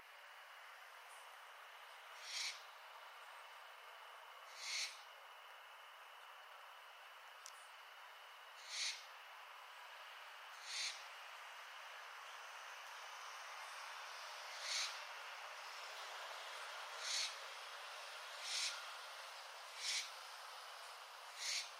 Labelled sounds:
Western Barn Owl (Tyto alba)
- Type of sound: alarm call, call, duet, nocturnal flight call
- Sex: male
- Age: adult, juvenile
- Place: Morelia, Morelia, Michoacán, Mexico
- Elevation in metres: 1900
- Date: 2022-09-29 20:33
- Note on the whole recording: Al inicio eran dos individuos, un adulto y un juvenil, y poco después llego un tercer individuo adulto At the beginning there were two Barn Owls, an adult and a juvenile, and shortly after a third Barn Owl arrived. Elimine ruido desde los 0.0 Hz hasta una frecuencia de 500 Hz con el programa Raven Pro 1.6.4 Remove noise from Low frequency 0.0 Hz to a High frequency of 500 Hz use Raven Pro-1.6.4